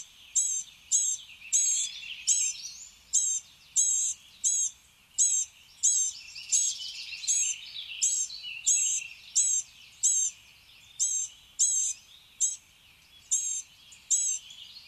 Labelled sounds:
Blue-grey Gnatcatcher (Polioptila caerulea)
- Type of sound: song